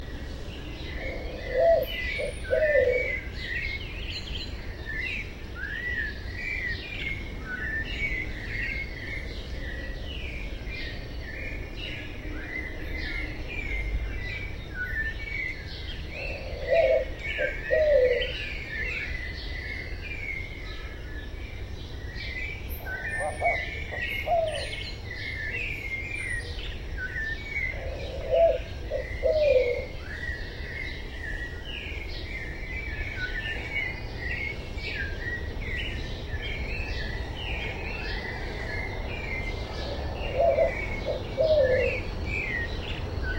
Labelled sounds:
White-winged Dove (Zenaida asiatica)
- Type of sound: song
- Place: MEX, Oax, oaxaca Jardin Botanico, Mexico
- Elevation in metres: 1600
- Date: 2015-06-29 07:30
- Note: Wildtronics robin/thrush in background